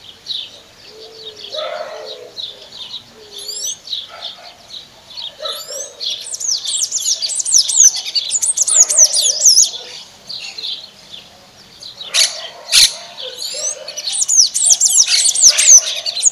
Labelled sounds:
Palm Tanager (Thraupis palmarum)
- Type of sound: call, song
- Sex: male
- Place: Praia do Laranjal, Pelotas, Pelotas, Rio Grande do Sul, Brazil
- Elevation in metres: 0
- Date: 2018-10-25 17:37
- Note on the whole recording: Neste local existe um casal que parecem estar se reproduzindo, desde 2016. Este ano o casal apareceu no começo de outubro. O local do ninho, parece ser em uma palmeira exótica, a 60 metros de onde a ave estava cantando. Visto diversas vezes se alimentando de amoras (existem algumas amoreiras muito carregadas nas proximidades)